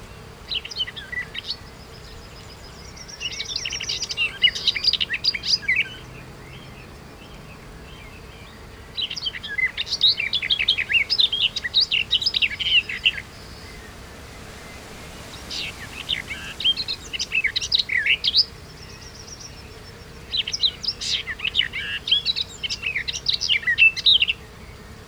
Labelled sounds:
Garden Warbler (Sylvia borin)